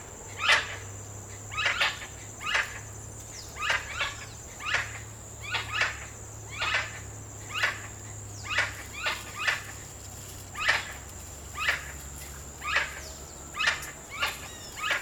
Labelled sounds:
Colombian Chachalaca (Ortalis columbiana)
- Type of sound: call